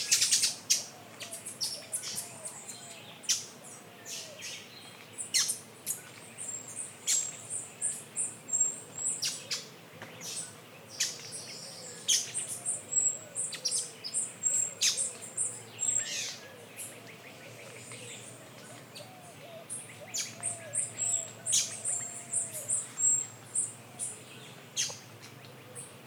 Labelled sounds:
Puerto Rican Tanager (Nesospingus speculiferus)
- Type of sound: call